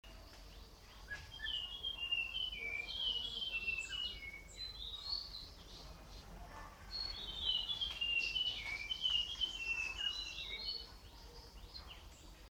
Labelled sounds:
Puff-throated Babbler (Pellorneum ruficeps)
- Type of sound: song
- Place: Daunne, Nawalparasi, Nepal
- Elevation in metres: 650
- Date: 2017-03-17 07:34